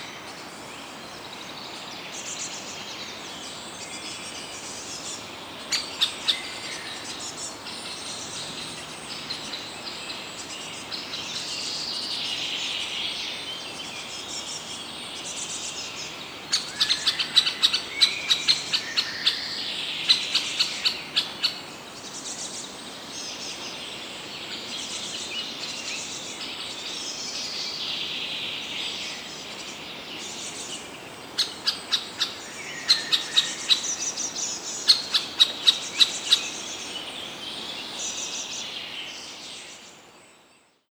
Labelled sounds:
Great Spotted Woodpecker (Dendrocopos major)
- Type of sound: call